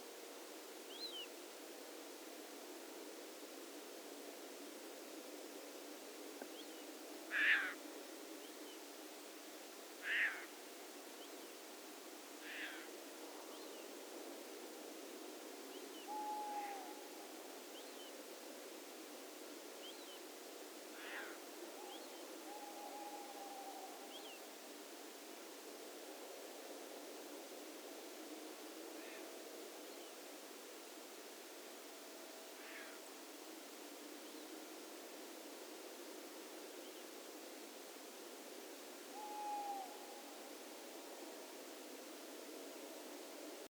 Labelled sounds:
Caspian Tern (Hydroprogne caspia)